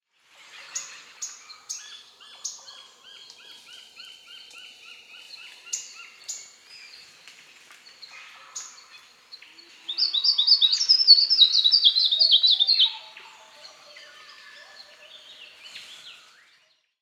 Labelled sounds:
Tropical Scrubwren (Sericornis beccarii)
- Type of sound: call, song
- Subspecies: minimus
- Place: Cook's Hut Camping Area, Iron Range National Park, Queensland, Australia
- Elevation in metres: 40
- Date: 2018-08-29 07:00